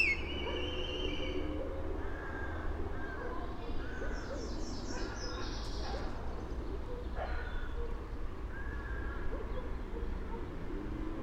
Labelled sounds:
Red Kite (Milvus milvus)
- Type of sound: call